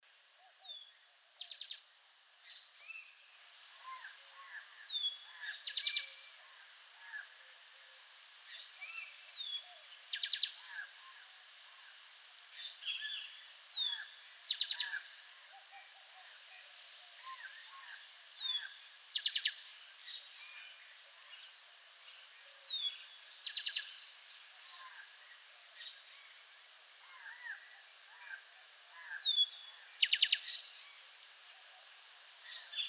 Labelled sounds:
Happy Wren (Pheugopedius felix)
- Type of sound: song
- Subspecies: sonorae
- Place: Los Hornos, Cajeme, Sonora, Mexico
- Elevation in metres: 40
- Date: 2018-05-08 18:09
- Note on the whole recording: individual no 1 recorded on this date